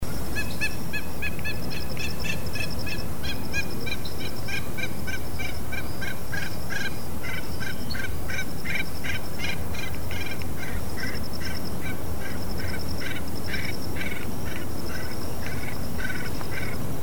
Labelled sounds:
Double-striped Thick-knee (Burhinus bistriatus)
- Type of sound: call
- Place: SE Juchitan, Oaxaca, Mexico
- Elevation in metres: 15
- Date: 2000-03-14 18:30
- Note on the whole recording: Calls (alarmed by dog) from seven+ individuals in open field